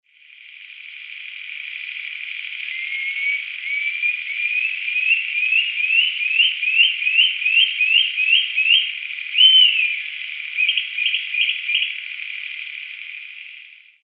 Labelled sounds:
Buff-bellied Puffbird (Notharchus swainsoni)
- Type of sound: song
- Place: Retiro Sapucai-Estero Guayaqui, Caaguazu, Paraguay
- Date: 2002-11-22